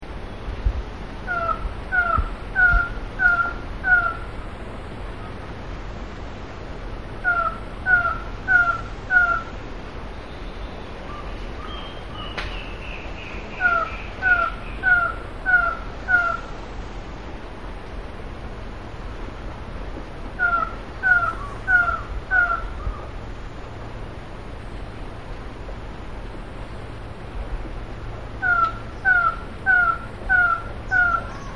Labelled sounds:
White-shouldered Antshrike (Thamnophilus aethiops)
- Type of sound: song
- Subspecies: kapouni
- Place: Pampa de San Lorenzo, Riberalta, Beni, Bolivia
- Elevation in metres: 140
- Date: 1994-04-07 11:00
- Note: After playback. A male. Female in background. After a surazo with much rain. Still quite windy. Cloudy and cool weather. In forest at the edge of the pampa